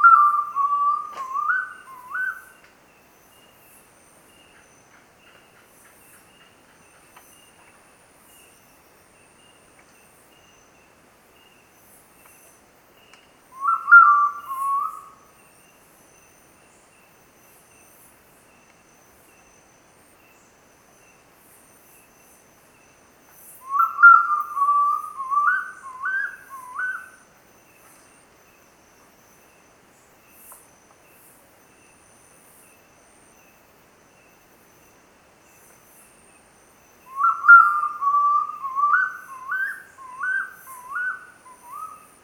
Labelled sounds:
Oriental Bay Owl (Phodilus badius)
- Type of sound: song